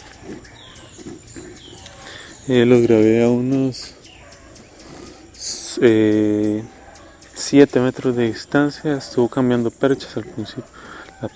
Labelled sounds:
Rufous-tailed Hummingbird (Amazilia tzacatl)
- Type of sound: song